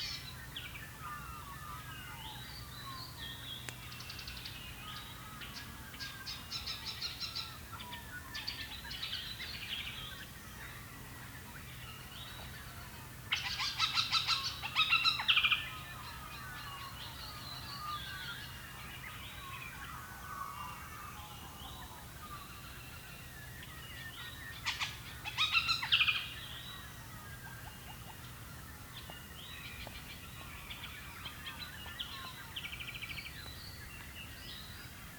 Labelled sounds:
Purple-gaped Honeyeater (Lichenostomus cratitius)